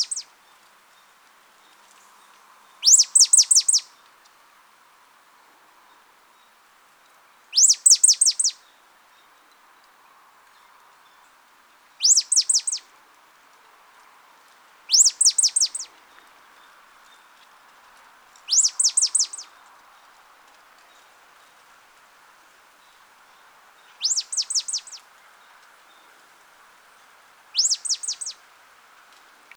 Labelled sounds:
Black-chested Sparrow (Peucaea humeralis)
- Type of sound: song